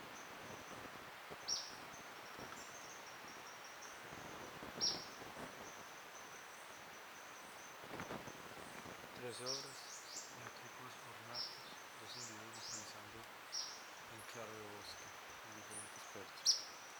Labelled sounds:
Ornate Flycatcher (Myiotriccus ornatus)
- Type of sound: call